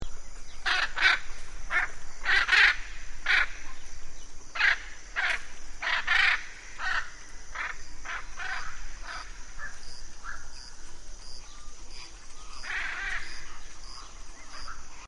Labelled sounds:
Hyacinth Macaw (Anodorhynchus hyacinthinus)
- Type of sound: call
- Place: Pantanal Wildlife Center, MT, Brazil
- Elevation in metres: 110
- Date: 2011-09-03 17:55
- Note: Flyby calls from a threesome returning to a local roost. Habitat is gallery forest amid tropical deciduous woodland